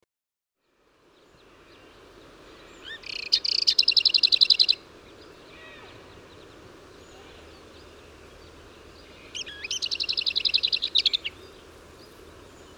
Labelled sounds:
Lesser Whitethroat (Curruca curruca)
- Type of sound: song
- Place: Virolahti, Kotka-Hamina, Kymenlaakso, Finland
- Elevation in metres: 10
- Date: 2004-07-01